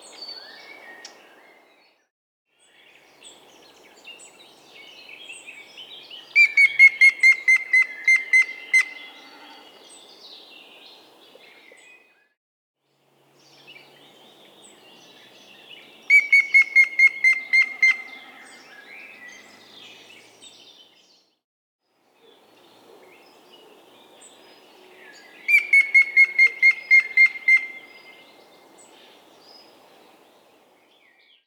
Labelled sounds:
Grey-headed Woodpecker (Picus canus)
- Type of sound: song